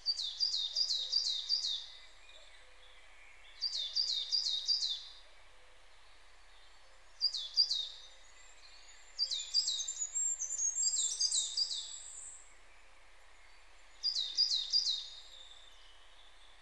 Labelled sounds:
Coal Tit (Periparus ater)